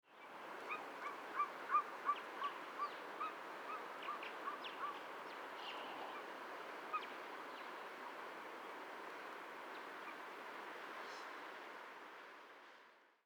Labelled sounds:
Golden Eagle (Aquila chrysaetos)
- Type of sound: alarm call
- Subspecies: homeyeri
- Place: Parvar, Mahdishahr, Mazandaran Province, Iran
- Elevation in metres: 1900
- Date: 2017-04-19 20:02